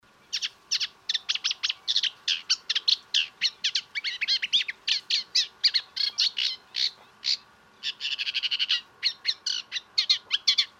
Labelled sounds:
African Reed Warbler (Acrocephalus baeticatus)
- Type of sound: song
- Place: Llacunes de Montral, Spain
- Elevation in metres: 240
- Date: 2017-08-05 08:00
- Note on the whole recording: Perched. Small reed bed. The date of the recording and according to the phenology of this species could suggest a migrant bird, so the assignment to A. scirpaceus is a possibility to be taken into account